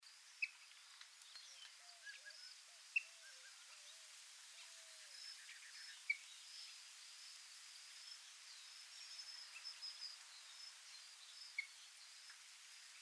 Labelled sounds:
Ash-throated Flycatcher (Myiarchus cinerascens)
- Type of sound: call
- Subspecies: cinerascens
- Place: Portal, Arizona, United States
- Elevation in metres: 1400
- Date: 2009-07-04 17:42
- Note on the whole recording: kip call, with some variation